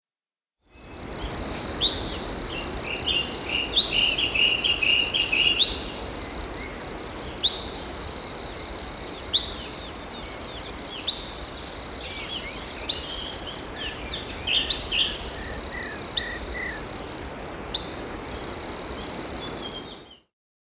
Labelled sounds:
Hodgson's Hawk-Cuckoo (Hierococcyx nisicolor)
- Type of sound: dawn song, song
- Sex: male
- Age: adult
- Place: Wangdinong camp, north of Zhemgang, Trongsa, Bhutan
- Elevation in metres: 950
- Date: 1994-05-06 05:00